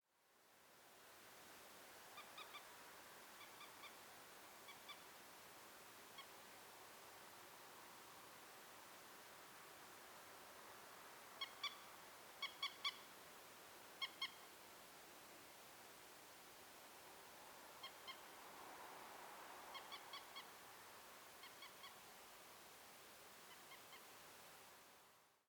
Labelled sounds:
Common Moorhen (Gallinula chloropus)
- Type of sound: nocturnal flight call
- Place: Panazol, Haute-Vienne, Nouvelle-Aquitaine, France
- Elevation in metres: 300
- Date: 2020-04-04 02:34